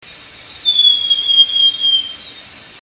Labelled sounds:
Cinnamon Becard (Pachyramphus cinnamomeus)
- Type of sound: song
- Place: Lake Coter Ecolodge, Costa Rica
- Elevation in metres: 400
- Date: 2006-07-05 07:00